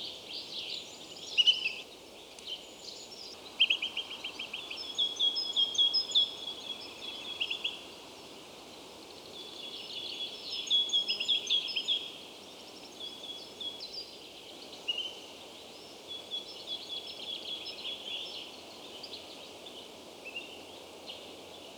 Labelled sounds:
Booted Eagle (Hieraaetus pennatus)